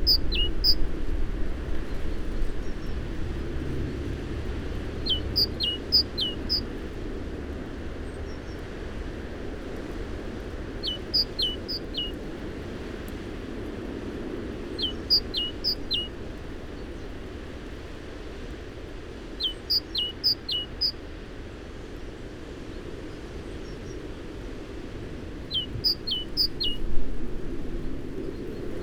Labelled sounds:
Great Tit (Parus major)
- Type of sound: call